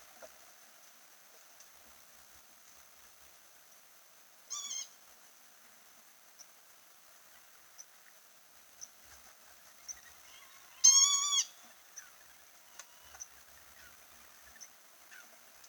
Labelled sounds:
Northern Lapwing (Vanellus vanellus)
- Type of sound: call
- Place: Tacumshin Lake (East End), County Wexford, Ireland
- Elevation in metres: 0
- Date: 2024-02-25 03:30